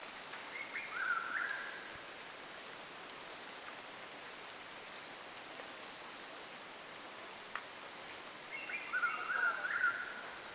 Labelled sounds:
Asian Koel (Eudynamys scolopaceus)
- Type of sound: song
- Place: Mount Wasbila, Pantar Island, Indonesia
- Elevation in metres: 400
- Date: 2009-12-11 08:00
- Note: See: Trainor, C. R., Verbelen, P, and Johnstone, R. E. (2012). The avifauna of Alor and Pantar, Lesser Sundas, Indonesia. Forktail – Journal of Asian Ornithology 28: 53-68